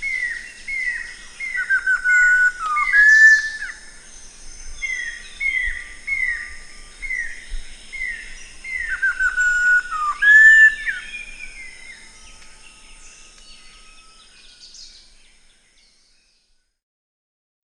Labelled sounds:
Black-throated Wren-Babbler (Turdinus atrigularis)